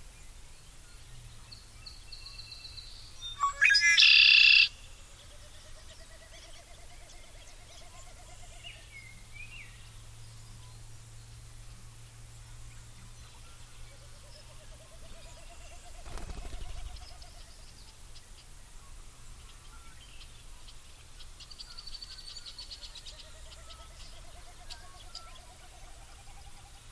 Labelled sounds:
Red-winged Blackbird (Agelaius phoeniceus)